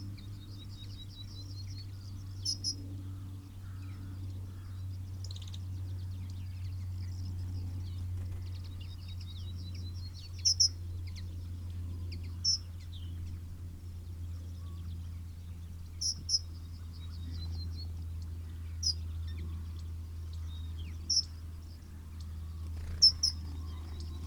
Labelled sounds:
Dunnock (Prunella modularis)
- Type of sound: call